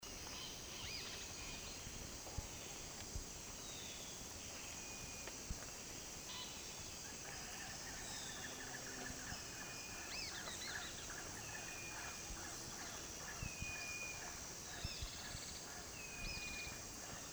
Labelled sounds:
White-ringed Flycatcher (Conopias albovittatus)
- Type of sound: call, song
- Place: 20km NNE Pedro Vicente Maldonado, Imbabura, Ecuador
- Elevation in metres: 500
- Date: 1997-07-15 06:35
- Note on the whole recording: Natural vocalizations downslope, but in crowns of trees in cut-over habitat